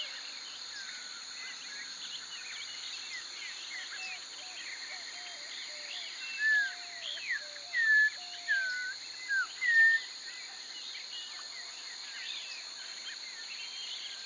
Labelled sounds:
Audubon's Oriole (Icterus graduacauda)